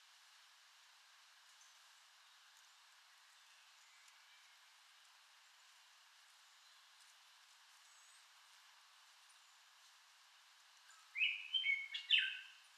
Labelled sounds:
Blue Mockingbird (Melanotis caerulescens)
- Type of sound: song